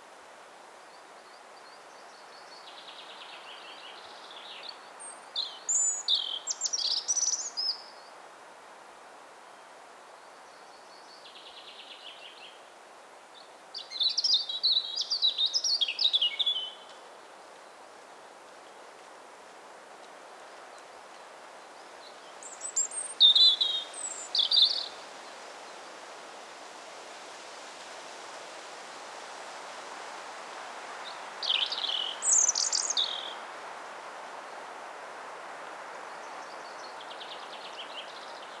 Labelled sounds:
European Robin (Erithacus rubecula)
- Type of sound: song